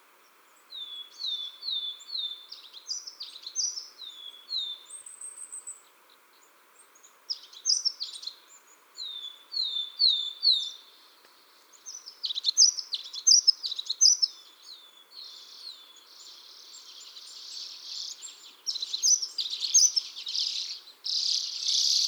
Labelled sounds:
European Crested Tit (Lophophanes cristatus)
- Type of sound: song